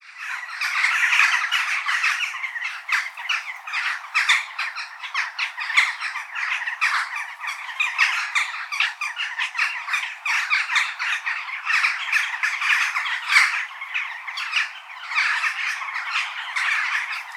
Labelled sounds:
Western Jackdaw (Coloeus monedula)
- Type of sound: call
- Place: University park, Bremen, Germany
- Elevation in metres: 5
- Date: 2011-11-03